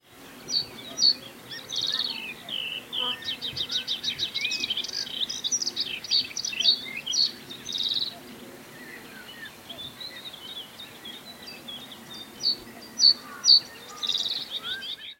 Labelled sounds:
Common Reed Bunting (Emberiza schoeniclus)
- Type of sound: song
- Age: adult
- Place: Arrondissement du Blanc (near Saint-Michel-en-Brenne), Indre, Centre-Val de Loire, France
- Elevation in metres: 90
- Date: 2022-05-26 10:00